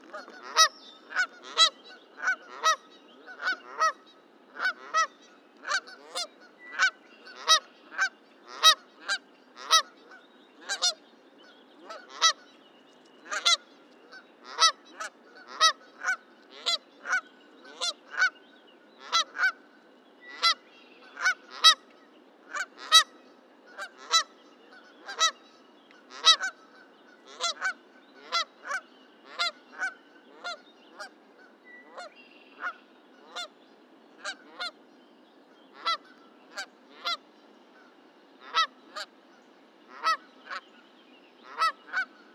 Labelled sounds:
Canada Goose (Branta canadensis)
- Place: 86th St W & Bush Lake Rd E (near Minneapolis), Hennepin County, Minnesota, United States
- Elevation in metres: 280
- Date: 2023-06-15 06:00